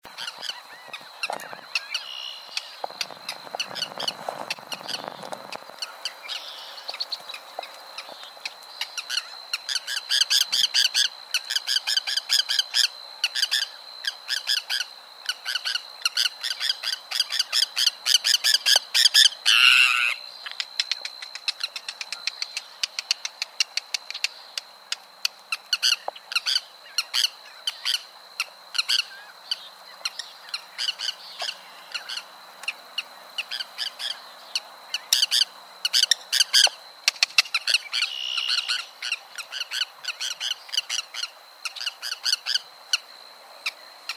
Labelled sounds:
Forster's Tern (Sterna forsteri)
- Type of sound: call
- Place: Holly Beach, Cameron Par., Louisiana, United States
- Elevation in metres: 1
- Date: 2012-04-30 20:00
- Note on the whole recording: Natural vocalizations from one of three individuals as they flew about 2-5m above saltmarsh beside beach. Longer vocalizations were usually given in chases. Shortly after sunset, but still light